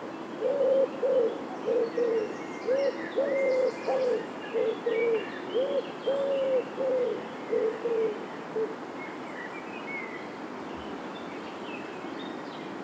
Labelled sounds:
Common Wood Pigeon (Columba palumbus)
- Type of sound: song